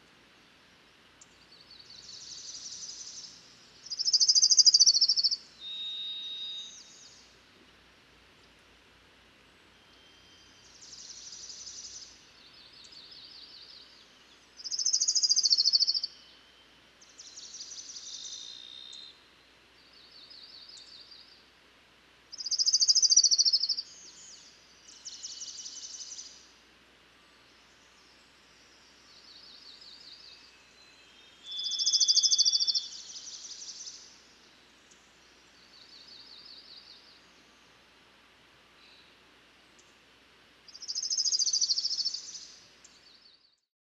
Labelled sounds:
Orange-crowned Warbler (Leiothlypis celata)
- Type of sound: song